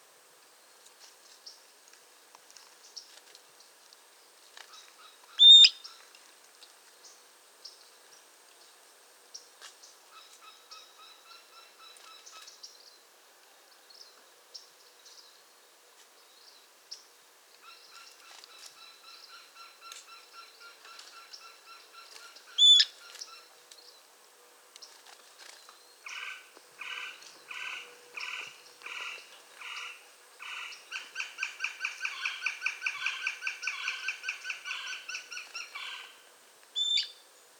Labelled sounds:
Northern Beardless Tyrannulet (Camptostoma imberbe)
- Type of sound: call